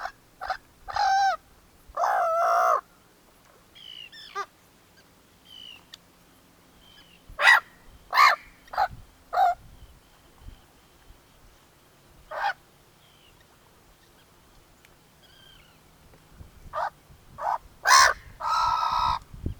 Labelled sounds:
Black-headed Gull (Chroicocephalus ridibundus)